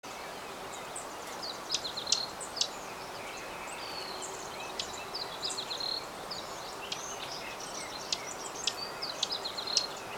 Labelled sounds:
Dusky Warbler (Phylloscopus fuscatus)
- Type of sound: call
- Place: Mikhaylovskiy rayon, Primorskiy kray, Russian Federation
- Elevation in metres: 260
- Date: 2015-04-28 06:30